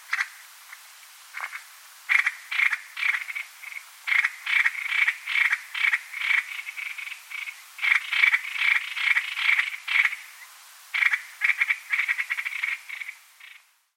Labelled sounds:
Terrestrial Brownbul (Phyllastrephus terrestris)